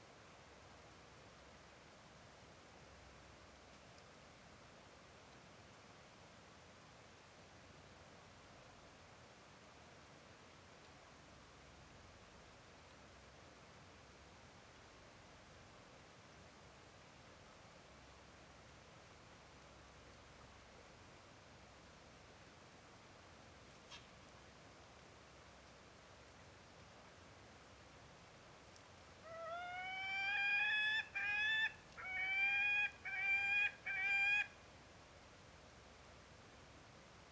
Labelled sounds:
Gyrfalcon (Falco rusticolus)
- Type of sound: call